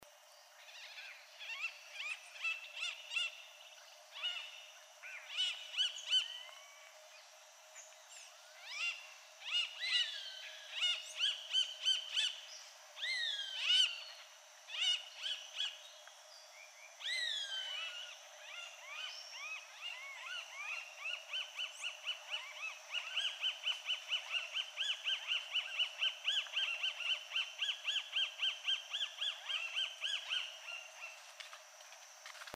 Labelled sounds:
Roadside Hawk (Rupornis magnirostris)
- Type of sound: call
- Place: Piste solitaire - Montsinéry - French Guiana, French Guiana
- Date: 2010-09-20 08:05